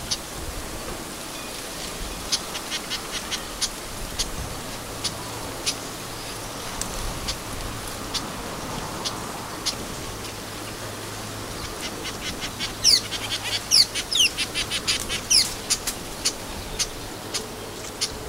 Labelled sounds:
Orange Weaver (Ploceus aurantius)